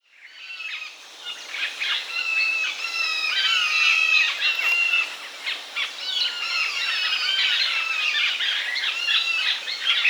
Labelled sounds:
Black Bulbul (Hypsipetes leucocephalus)
- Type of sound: call
- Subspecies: psaroides
- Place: Kalsee Eco-Lodge, Annapurna, Pokhara, Nepal
- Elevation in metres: 1900
- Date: 2023-10-29 16:16